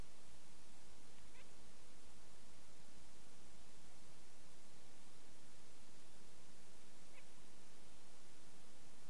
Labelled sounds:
Eurasian Teal (Anas crecca)
- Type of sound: call
- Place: Zuflucht, Freudenstadt (near Baiersbronn), Karlsruhe, Baden-Württemberg, Germany
- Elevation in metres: 900
- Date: 2019-08-18 00:00